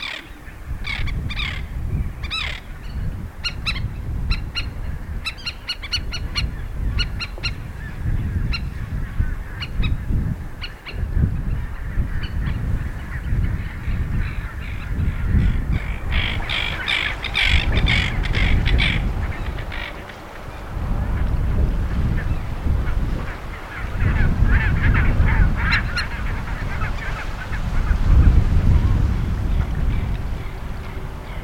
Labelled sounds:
Antarctic Tern (Sterna vittata)